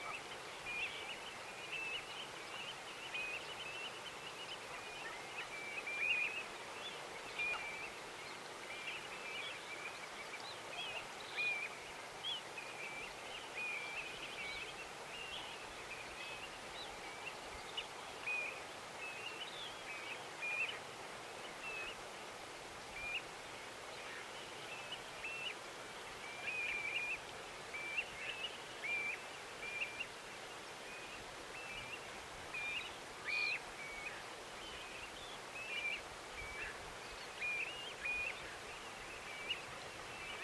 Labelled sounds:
Common Ringed Plover (Charadrius hiaticula)